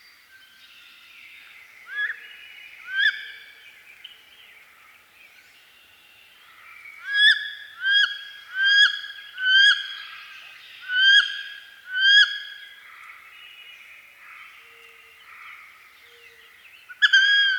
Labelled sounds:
Wood Duck (Aix sponsa)